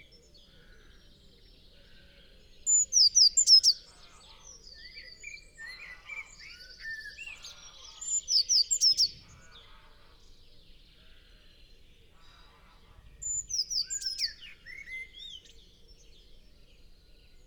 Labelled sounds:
Eurasian Blue Tit (Cyanistes caeruleus)
- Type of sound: song